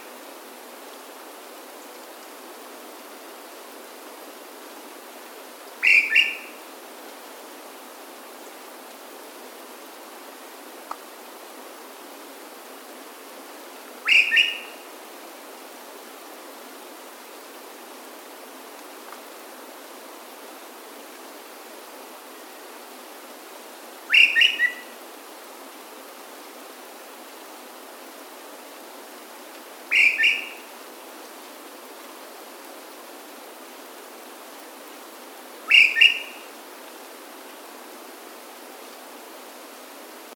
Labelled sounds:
Brown Tinamou (Crypturellus obsoletus)
- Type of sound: short song